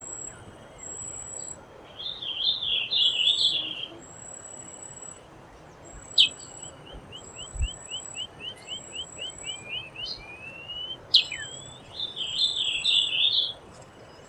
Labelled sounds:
Masked Yellowthroat (Geothlypis aequinoctialis)
- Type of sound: call, song
- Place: Cristalino Jungle Lodge, MT, Brazil
- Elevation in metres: 260
- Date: 2006-09-27
- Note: There are two unknowns here, one sounds something like Ashy-headed Greenlet (identified as Masked Yellowthroat by Sidnei Dantas) and the other is a seedeater like call